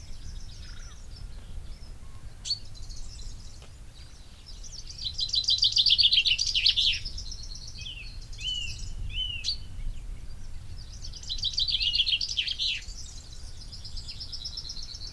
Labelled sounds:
Common Chaffinch (Fringilla coelebs)
- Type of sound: song